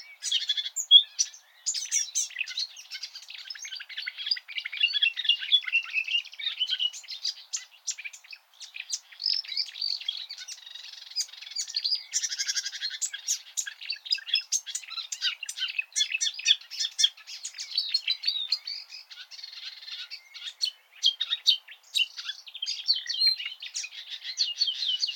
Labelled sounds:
Marsh Warbler (Acrocephalus palustris)
- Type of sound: song